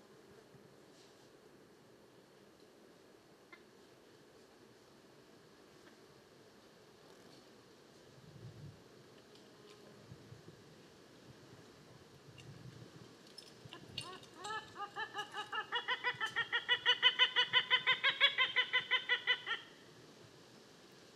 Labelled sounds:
Cooper's Hawk (Accipiter cooperii)
- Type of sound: bark series